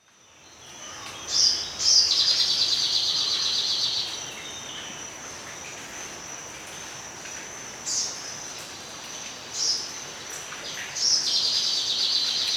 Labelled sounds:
Olive-backed Sunbird (Cinnyris jugularis)
- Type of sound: call, song
- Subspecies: frenatus
- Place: Marrdja Boardwalk, Daintree National Park, Queensland, Australia
- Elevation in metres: 20
- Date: 2017-01-16 07:00